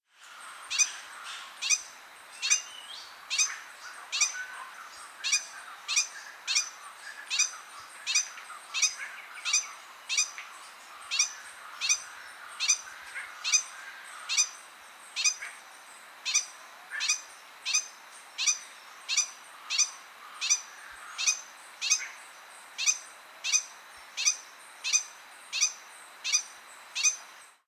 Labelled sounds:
Green Hermit (Phaethornis guy)
- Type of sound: song
- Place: Abra Patricia road, San Martín, Peru
- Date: 2008-01-04 06:45
- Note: ID certainty 100%. (Archiv. tape 526 side A track 2 seq. A)